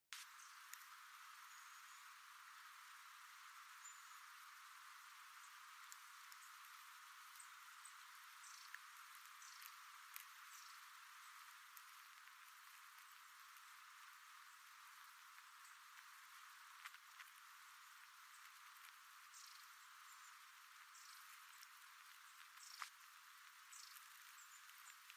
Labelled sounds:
Long-tailed Tit (Aegithalos caudatus)
- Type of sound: call
- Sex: female, male
- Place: Mittelsachsen (near Freiberg), Chemnitz, Sachsen, Germany
- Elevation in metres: 480
- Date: 2020-03-24 15:00
- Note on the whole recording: The recording contains the calls of a pair of long-tailed tits, which were seen altering their perches together between two to three trees at a height of about 10 metres. The recording was made in the same habitat as XC537985 , a mixed oak-dominated and uncultivated part of the municipal woods of Freiberg, Saxony and at the edge of it. The recording has been processed using a high pass filter